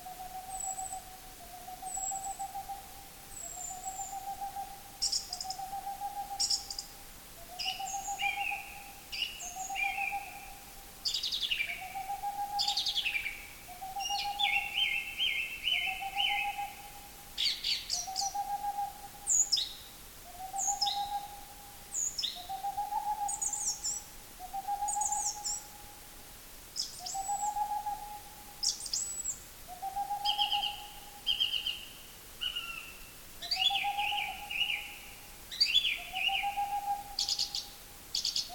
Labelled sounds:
Boreal Owl (Aegolius funereus)
- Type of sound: song